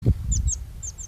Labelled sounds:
Buff-bellied Pipit (Anthus rubescens)
- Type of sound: flight call
- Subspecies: japonicus
- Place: Emek HaMayanot, Israel, North District
- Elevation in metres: -240
- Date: 2017-11-17 10:30